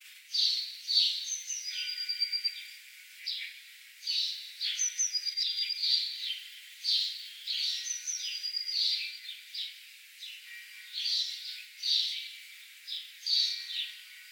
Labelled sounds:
Eurasian Blue Tit (Cyanistes caeruleus)
- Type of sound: song
- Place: Augsburg, Vogelmauer 13, Germany
- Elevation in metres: 480
- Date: 2015-04-17
- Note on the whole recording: neighbourhoods garden side of my home